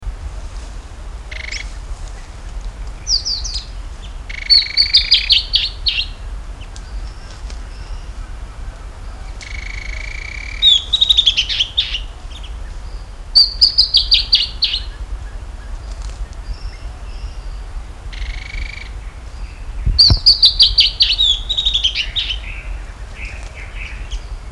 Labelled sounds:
Bertoni's Antbird (Drymophila rubricollis)
- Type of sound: call, song
- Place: Sendero Tres Picos, Parque Nacional do Itatiaia, Itatiaia, Rio de Janeiro, Brazil
- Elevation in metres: 850
- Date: 2001-10-19 09:00